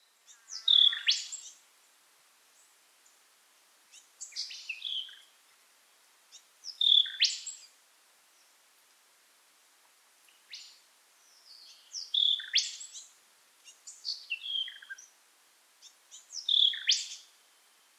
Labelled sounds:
Brown Thornbill (Acanthiza pusilla)
- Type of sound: song
- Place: Nattai National Park (near Wattle Ridge), New South Wales, Australia
- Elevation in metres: 600
- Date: 2011-08-17 11:00